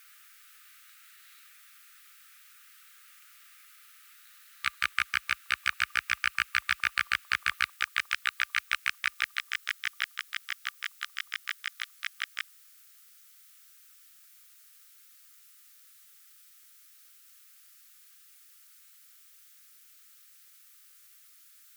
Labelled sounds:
Poecilimon izmirensis
- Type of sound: calling song
- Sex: male
- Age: adult
- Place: Manisa, Sipil Dagh Milli Parki (ca. 5 km südl. Manisa) (27° 26' E, 38° 33' N), elev. 1200 m, coll. K.-G. Heller, location: loc_HEL00003, Turkey
- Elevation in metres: 1200
- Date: 2000-06-15
- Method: studio recording
- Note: original filename: POIZ0002.wav